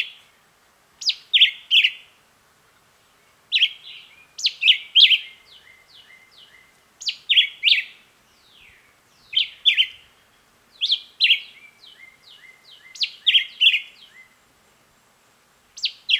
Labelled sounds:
Black-whiskered Vireo (Vireo altiloquus)
- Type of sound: song